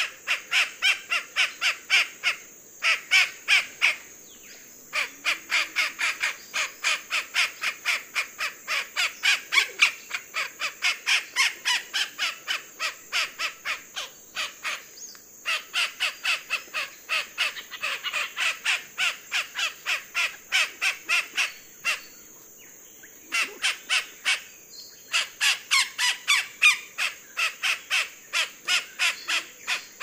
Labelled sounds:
Mao (Gymnomyza samoensis)
- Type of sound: alarm call